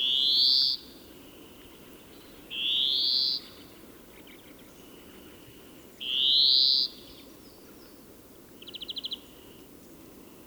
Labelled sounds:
European Greenfinch (Chloris chloris)
- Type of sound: song